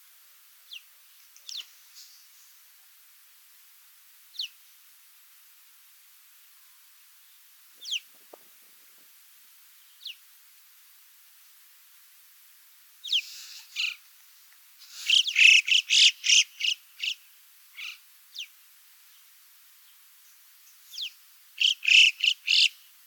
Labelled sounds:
Alpine Chough (Pyrrhocorax graculus)